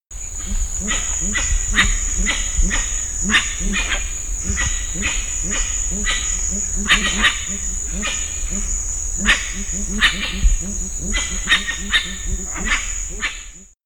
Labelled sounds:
Grey-winged Trumpeter (Psophia crepitans)
- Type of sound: call
- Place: BDFFP, Amazonas state, Brazil
- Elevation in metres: 110